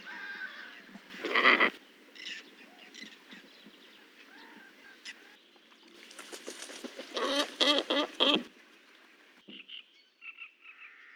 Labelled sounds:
Glossy Ibis (Plegadis falcinellus)
- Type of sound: alarm call, flight call
- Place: Vulturu, Comuna Maliuc, Județul Tulcea, Romania
- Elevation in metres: 0
- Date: 2014-06-27 14:00
- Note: On the bank of a canal in the Danube delta some Glossy Ibises are feeding on ground. They fly off and call